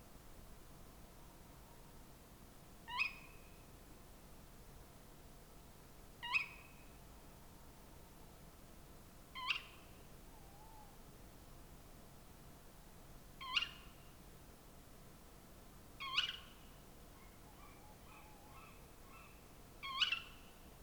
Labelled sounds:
Tawny Owl (Strix aluco)
- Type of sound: call